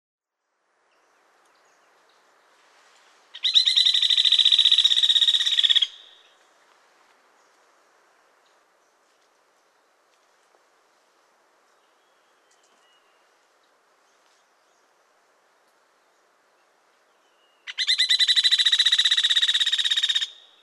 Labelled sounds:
Darjeeling Woodpecker (Dendrocopos darjellensis)
- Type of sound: call
- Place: Lower Mandala road, Arrunachal Pradesh, India
- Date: 2018-04-05 15:00